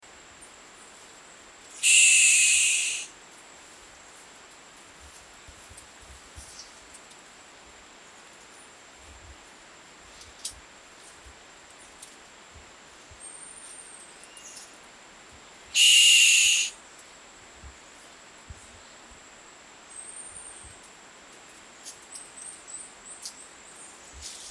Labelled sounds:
Lita Woodpecker (Piculus litae)
- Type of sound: call
- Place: Playa de Oro, Esmeraldas, Ecuador
- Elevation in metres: 250
- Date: 2010-11-06 15:00
- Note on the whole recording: from a female bird